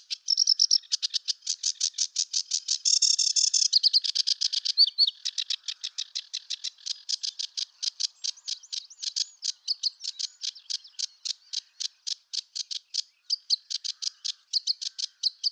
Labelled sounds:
Sedge Warbler (Acrocephalus schoenobaenus)
- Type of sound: song